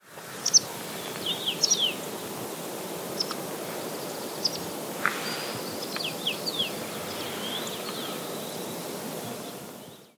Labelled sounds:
Grey Wagtail (Motacilla cinerea)
- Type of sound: call
- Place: Rechka Mishiha village at Baikal Ringing Station, Tankhoy, Irkutsk, Russian Federation
- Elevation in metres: 460
- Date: 2019-06-06 07:00